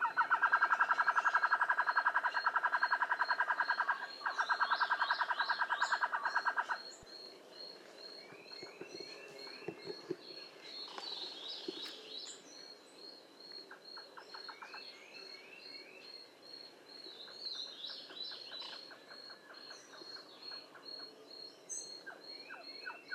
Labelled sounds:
Citreoline Trogon (Trogon citreolus)